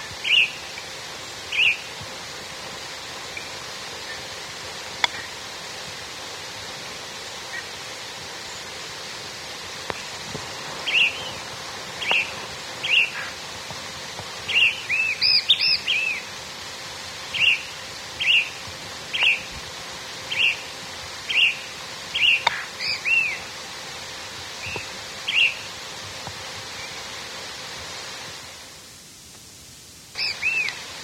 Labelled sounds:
Chilean Elaenia (Elaenia chilensis)
- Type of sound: dawn song